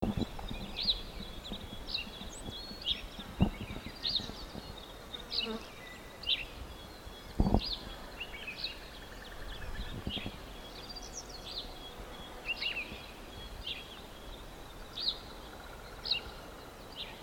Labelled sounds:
Nicholson's Pipit (Anthus nicholsoni)
- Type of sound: call, flight call
- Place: Hilly area at Rietpoort, Dewetsdorp area, Free State, South Africa
- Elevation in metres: 1500
- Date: 2020-12-24 08:30